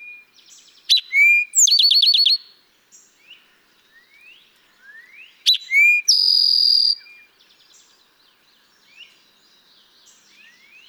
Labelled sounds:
Eastern Towhee (Pipilo erythrophthalmus)
- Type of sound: dawn song